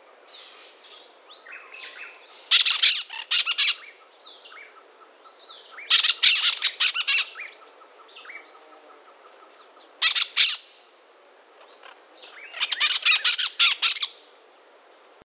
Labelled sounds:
Brown-throated Parakeet (Eupsittula pertinax)
- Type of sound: call